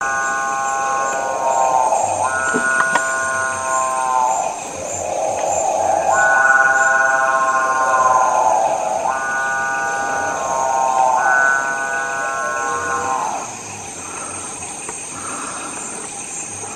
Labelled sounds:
Capuchinbird (Perissocephalus tricolor)
- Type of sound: song
- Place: Pousada Rio Trombetas, Brazil
- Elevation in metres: 80
- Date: 2020-01-14 08:30
- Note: a flock of birds